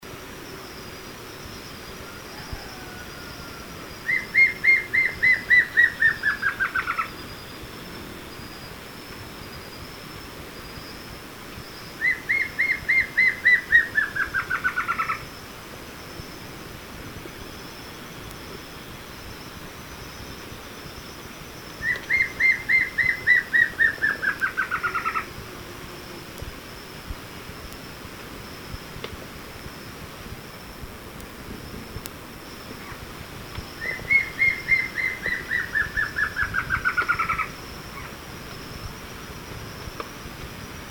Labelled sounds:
Plain Antvireo (Dysithamnus mentalis)
- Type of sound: song
- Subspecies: napensis
- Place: Napo: km 3 Narupa-Loreto road, Ecuador
- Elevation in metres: 1100
- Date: 1992-05-31